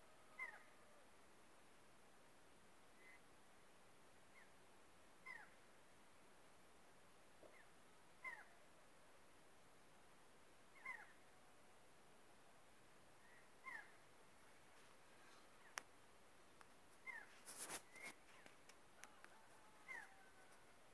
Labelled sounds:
Barred Forest Falcon (Micrastur ruficollis)
- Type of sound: call